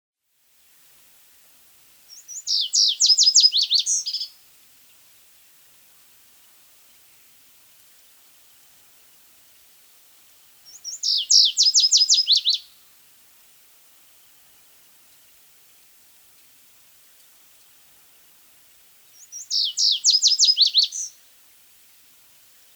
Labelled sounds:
Lazuli Bunting (Passerina amoena)
- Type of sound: song
- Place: Otay Mountain, near Dulzura, San Diego County, California, United States
- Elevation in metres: 1000
- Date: 2022-04-21 11:13